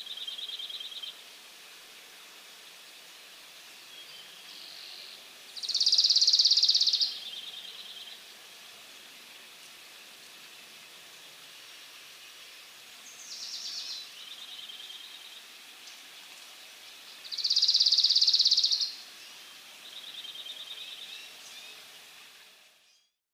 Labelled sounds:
Orange-crowned Warbler (Leiothlypis celata)
- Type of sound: song